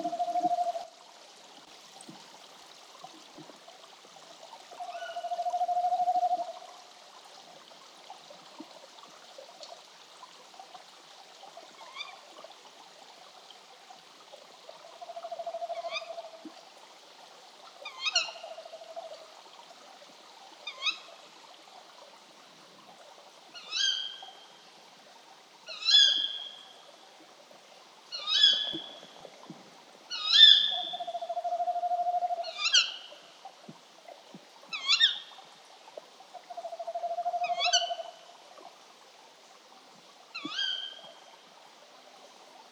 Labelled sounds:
Tawny Owl (Strix aluco)